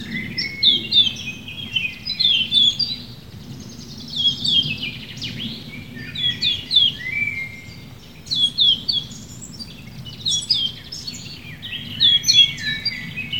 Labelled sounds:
Wood Warbler (Phylloscopus sibilatrix)
- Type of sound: call
- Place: Egmond-Binnen, Bergen, Noord-Holland, Netherlands
- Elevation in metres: 10
- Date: 0201-05-01 19:30